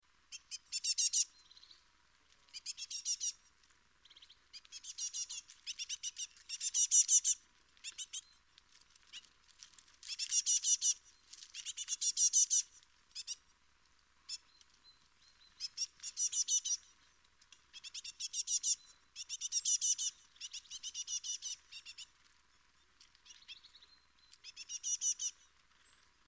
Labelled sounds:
Great Tit (Parus major)
- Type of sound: call
- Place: Tivedens National Park, Västergötland, Sweden
- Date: 2007-07-30
- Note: Calls from juveniles